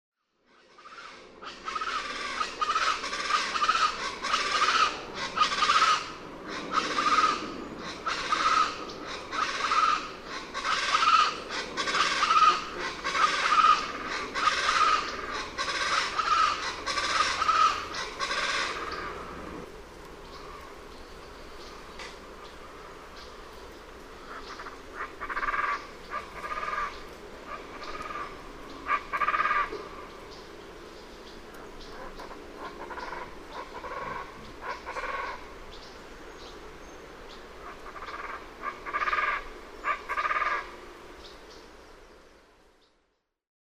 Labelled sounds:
White-bellied Chachalaca (Ortalis leucogastra)
- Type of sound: call
- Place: RNP Los Tarrales, Suchitepéquez, Guatemala
- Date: 2024-02-11 08:00